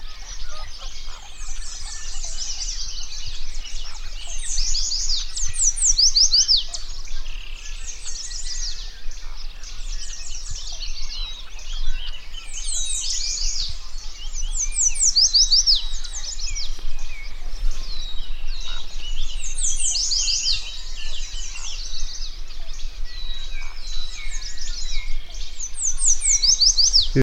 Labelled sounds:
Northern Raven (Corvus corax)
- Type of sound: call